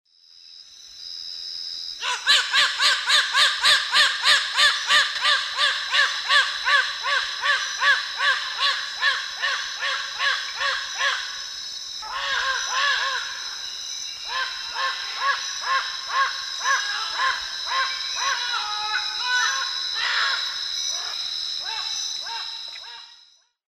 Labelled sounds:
Festive Amazon (Amazona festiva)
- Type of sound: flight call
- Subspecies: festiva
- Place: Sucumbíos: Imuyacocha (Lagartococha), Ecuador
- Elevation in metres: 190